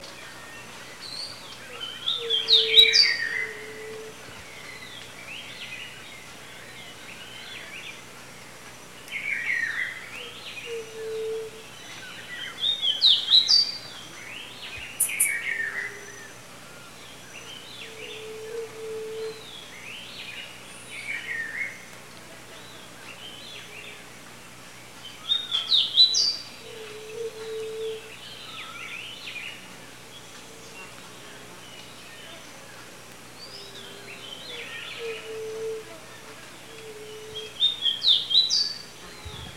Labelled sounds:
Golden-crowned Warbler (Basileuterus culicivorus)
- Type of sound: song
- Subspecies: brasierii
- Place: Rancho Cielito, Tamaulipas, Mexico
- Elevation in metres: 100
- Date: 2000-06-04 08:00
- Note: ID certainty 100%. (Archiv. tape 103 side A track 9 seq. A)